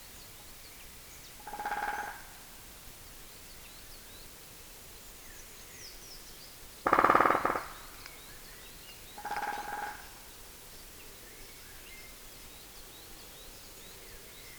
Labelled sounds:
Great Spotted Woodpecker (Dendrocopos major)
- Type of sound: drumming